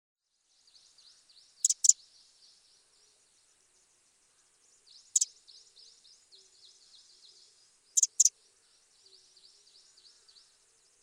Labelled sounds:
Eurasian Wren (Troglodytes troglodytes)
- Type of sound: call
- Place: Yusmarg, Jammu and Kashmir, India
- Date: 2019-06-26 6:05